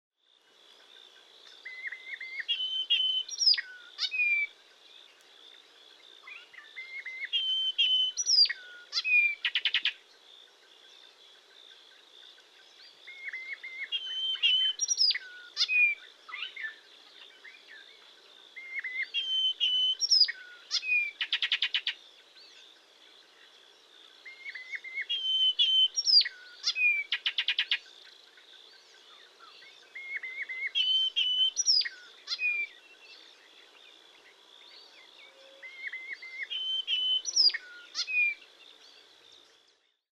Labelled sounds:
Mountain Yellow Warbler (Iduna similis)